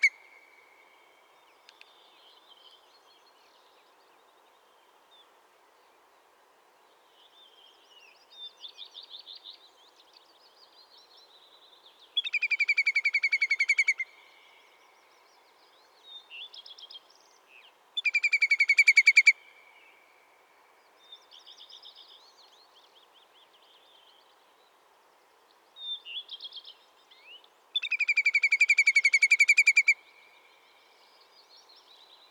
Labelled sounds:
Eurasian Whimbrel (Numenius phaeopus)